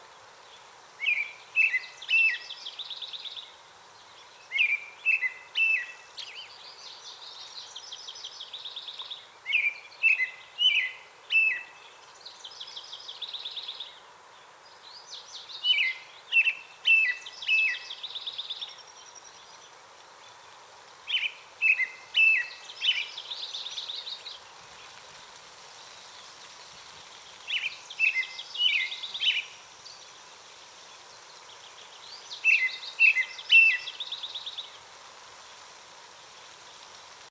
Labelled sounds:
American Robin (Turdus migratorius)
- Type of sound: song